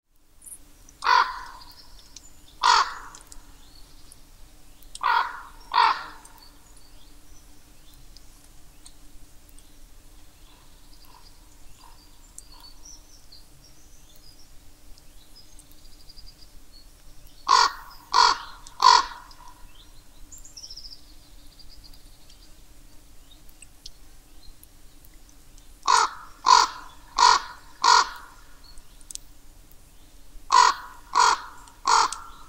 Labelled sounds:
Northern Raven (Corvus corax)
- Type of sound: call
- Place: Lümanda vald, Saaremaa, Estonia
- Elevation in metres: 0
- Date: 2017-09-20 11:40